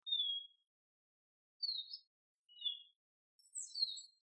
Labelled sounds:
Lesser Goldfinch (Spinus psaltria)
- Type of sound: song
- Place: El Diamante, Arteaga, Coahuila de Zaragoza, Mexico
- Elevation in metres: 2200
- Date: 2021-06-27 11:19